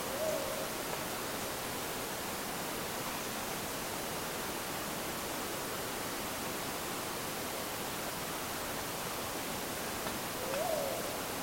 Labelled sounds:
African Wood Owl (Strix woodfordii)
- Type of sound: call
- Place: Dibililo camp, Mafwemiro forest, Mpwapwa, Dodoma Region, Tanzania
- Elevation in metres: 1972
- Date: 2019-06-10 03:34